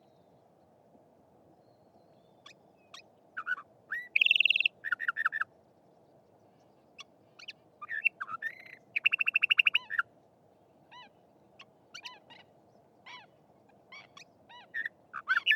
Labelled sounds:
Lesser Swamp Warbler (Acrocephalus gracilirostris)
- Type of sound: song